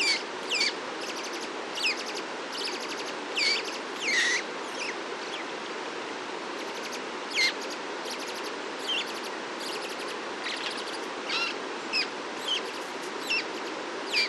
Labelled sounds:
New Caledonian Cuckooshrike (Edolisoma anale)
- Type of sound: begging call